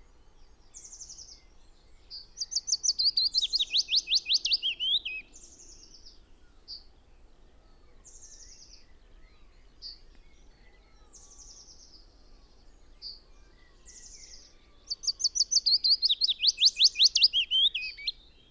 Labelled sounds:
Willow Warbler (Phylloscopus trochilus)
- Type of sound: song